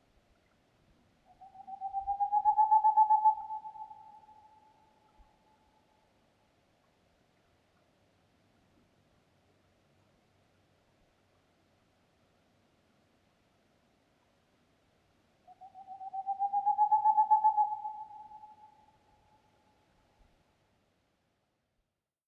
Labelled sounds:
Boreal Owl (Aegolius funereus)
- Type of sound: song